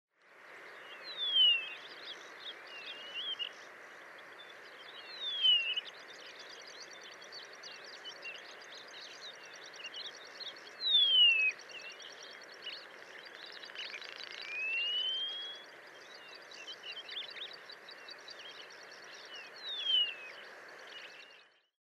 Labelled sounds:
Cape Long-billed Lark (Certhilauda curvirostris)
- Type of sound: song
- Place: South of Lambert's Bay, Western Cape, South Africa
- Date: 2017-09-24 07:00